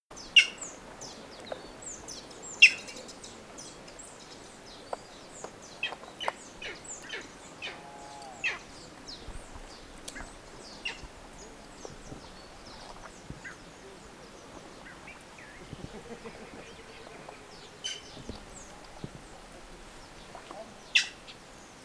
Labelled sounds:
Striated Heron (Butorides striata)
- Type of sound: call
- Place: Kilombero river (sailing on the river), near Ifakara bridge, Ulanga, Morogoro Region, Tanzania
- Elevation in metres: 245
- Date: 2019-06-29 12:34